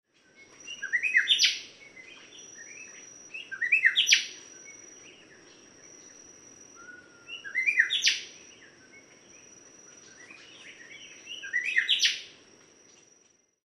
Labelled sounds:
Fiji Whistler (Pachycephala vitiensis)
- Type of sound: song
- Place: Vidawa Rainforest Hike, Vidawa, Taveuni, Fiji
- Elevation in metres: 600
- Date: 2012-06-18 08:46